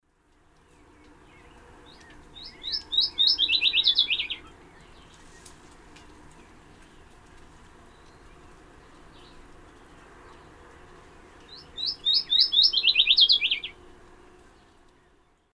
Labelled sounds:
Black-lored Yellowthroat (Geothlypis auricularis)
- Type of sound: song
- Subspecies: auricularis
- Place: Guayas: Cerro Blanco, Ecuador
- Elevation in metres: 50